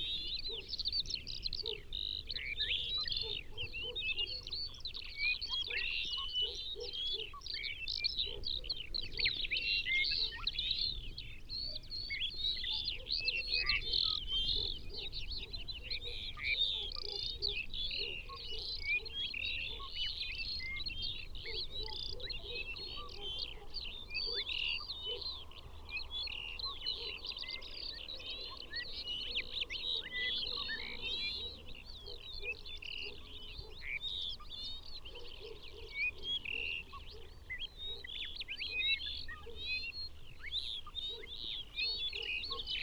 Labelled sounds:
Dupont's Lark (Chersophilus duponti)
- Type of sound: song